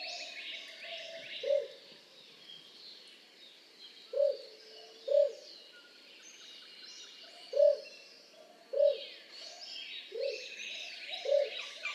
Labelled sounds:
Russet-crowned Motmot (Momotus mexicanus)
- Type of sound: call